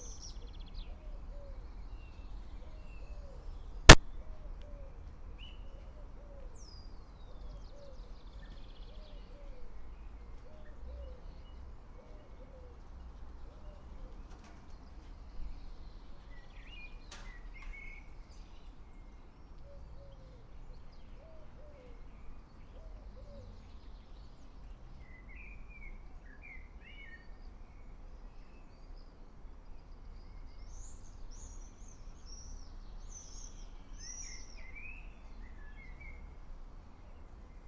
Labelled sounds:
Common Swift (Apus apus)
- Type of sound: flight call